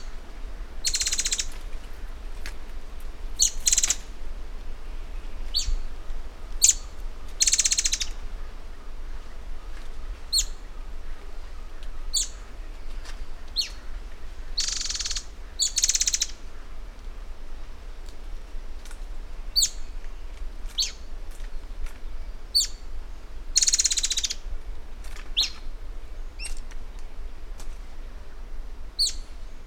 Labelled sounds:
Ferruginous Antbird (Drymophila ferruginea)
- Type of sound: call